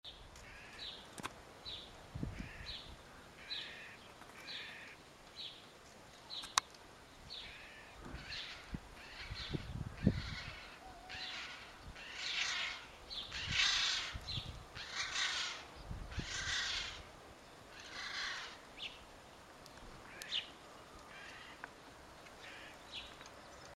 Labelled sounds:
Eurasian Jay (Garrulus glandarius)
- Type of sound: call
- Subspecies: glandarius
- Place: Toky, Pidvolochys'kyi district, Ternopil's'ka oblast, Ukraine
- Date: 2020-04-07 14:13